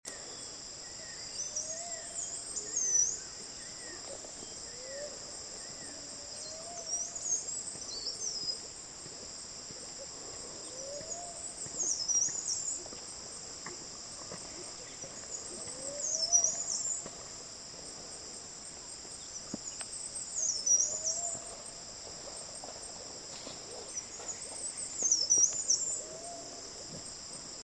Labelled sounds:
Numfor Leaf Warbler (Phylloscopus maforensis)
- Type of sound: call
- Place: Bruyadori, Biak Numfor Regency, Papua, Indonesia
- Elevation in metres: 20
- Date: 2015-06-06 15:00